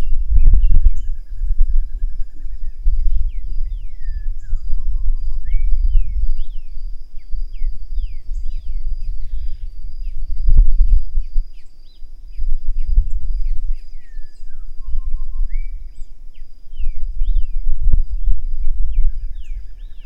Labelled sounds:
Antioquia Wren (Thryophilus sernai)
- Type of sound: song